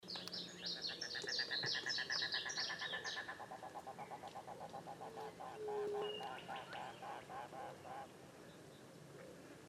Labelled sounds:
Mangrove Cuckoo (Coccyzus minor)
- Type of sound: call
- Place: Parque La Colorada, Álamos, Sonora, Mexico
- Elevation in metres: 400
- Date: 2018-07-24 18:37